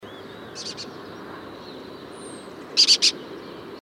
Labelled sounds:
Lesser Kestrel (Falco naumanni)
- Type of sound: flight call
- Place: Trujillo, Cáceres, Spain
- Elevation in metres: 500
- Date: 2010-03-30 07:50